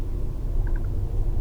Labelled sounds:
Black-billed Cuckoo (Coccyzus erythropthalmus)
- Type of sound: nocturnal flight call
- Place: Elkins Park, PA, United States
- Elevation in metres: 60
- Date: 2014-05-21 03:00